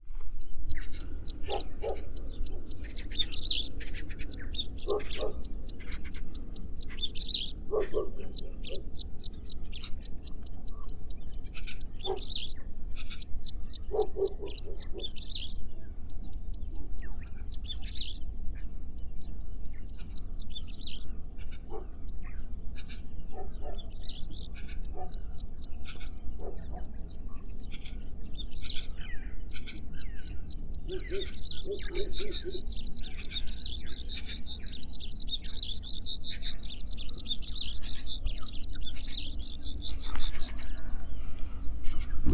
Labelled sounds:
Blyth's Pipit (Anthus godlewskii)
- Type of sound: flight call, song
- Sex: male
- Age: adult
- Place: Ulaanbaatar, Xan-Uul, Ulaanbaatar, Mongolia
- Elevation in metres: 1500
- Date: 2023-06-06 05:23